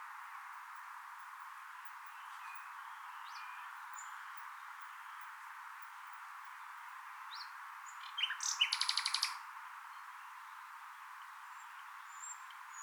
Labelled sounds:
Common Nightingale (Luscinia megarhynchos)
- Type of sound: song